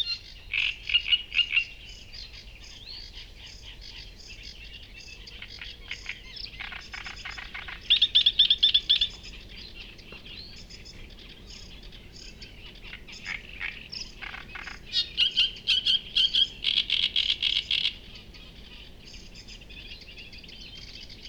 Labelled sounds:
Great Reed Warbler (Acrocephalus arundinaceus)
- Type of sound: song